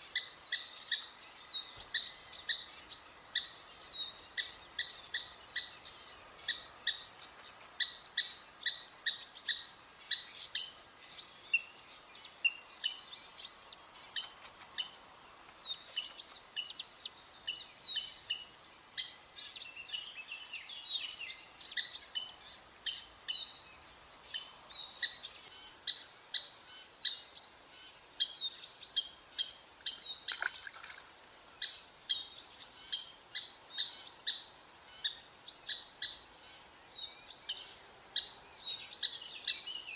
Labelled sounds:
Water Rail (Rallus aquaticus)
- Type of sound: alarm call